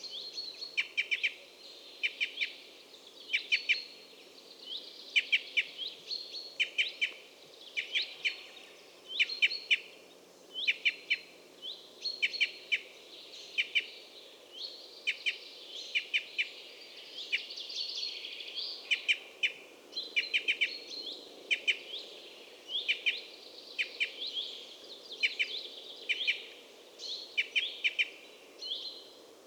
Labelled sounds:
Red Crossbill (Loxia curvirostra)